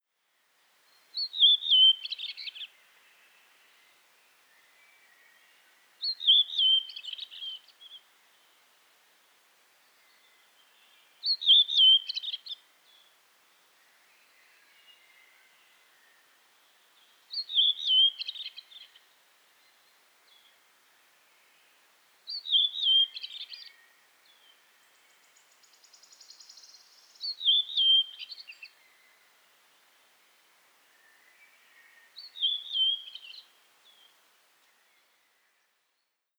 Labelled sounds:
Redwing (Turdus iliacus)
- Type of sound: song
- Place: Mustanina, Narva-Jõesuu City, Ida-Viru maakond, Estonia
- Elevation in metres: 40
- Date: 2021-05-24 20:00